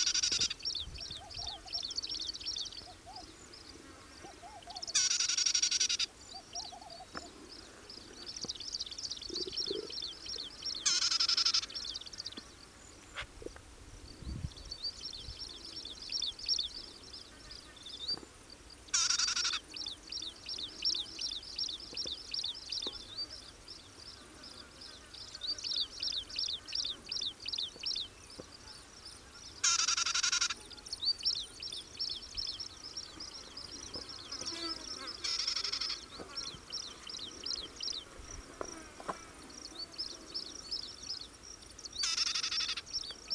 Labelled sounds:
Rufous-fronted Prinia (Prinia buchanani)
- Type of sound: song